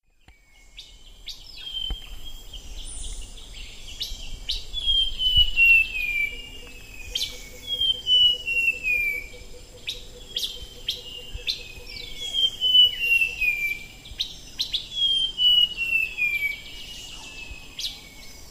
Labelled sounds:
Moustached Babbler (Malacopteron magnirostre)
- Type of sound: song
- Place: Panti Bird Sanctuary, Johor, Malaysia
- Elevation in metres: 30
- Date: 2014-08-01 07:30
- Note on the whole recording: Several birds on Bunker trail